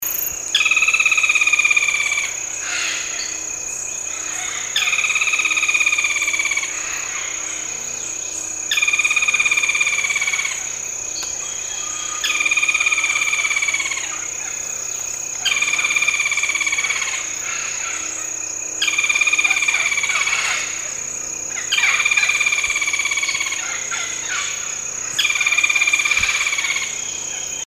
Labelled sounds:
Olive-backed Foliage-gleaner (Automolus infuscatus)
- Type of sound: excited song
- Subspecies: infuscatus
- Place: Manu Wildlife Center, Peru
- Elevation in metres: 250
- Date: 2010-11-26